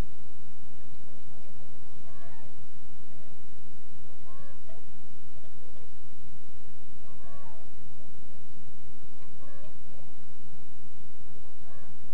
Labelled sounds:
Whooper Swan (Cygnus cygnus)
- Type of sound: nocturnal flight call